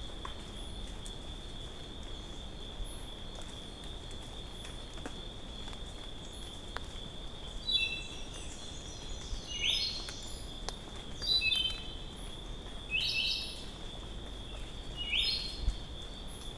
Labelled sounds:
Andean Solitaire (Myadestes ralloides)
- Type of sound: song